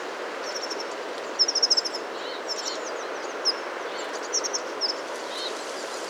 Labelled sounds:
Dunnock (Prunella modularis)
- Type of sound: flight call
- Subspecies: modularis
- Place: Greifswalder Oie, Mecklenburg-Vorpommern, Germany
- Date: 2008-10-24